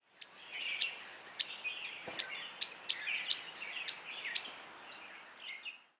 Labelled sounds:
Mauritius Fody (Foudia rubra)
- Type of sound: call
- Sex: female, male
- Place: Alexandra Falls Car Park, Black River Gorges National Park, Savanne District, Mauritius
- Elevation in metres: 650
- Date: 2017-10-04 16:00
- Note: The high-pitched calls are from the female. High-pass filtered (1000Hz, 6dB)